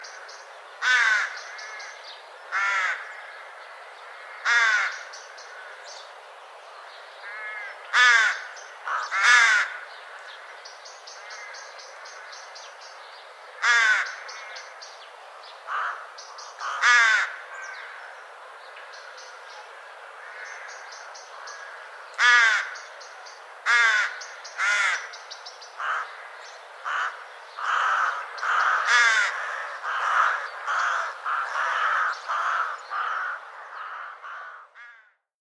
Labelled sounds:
Rook (Corvus frugilegus)
- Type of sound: call
- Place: Bern, Bern, Bern, Switzerland
- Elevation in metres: 500
- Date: 2016-03-21 10:30